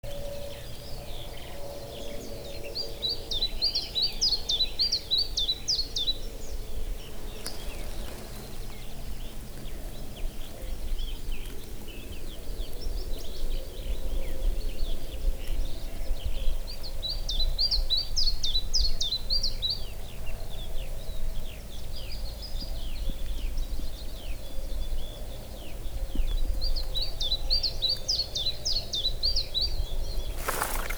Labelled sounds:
Common Chiffchaff (Phylloscopus collybita)
- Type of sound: song
- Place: Abzelilovskiy rayon, Respublika Bashkortostan, Russian Federation
- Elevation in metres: 500
- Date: 2016-05-06 04:00